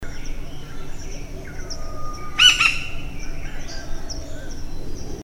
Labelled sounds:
Greater Yellownape (Chrysophlegma flavinucha)
- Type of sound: call
- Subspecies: pierrei
- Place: Seima Biodiversity Conservation Area - trails behind HQ, Cambodia
- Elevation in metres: 160
- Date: 2012-03-18 07:00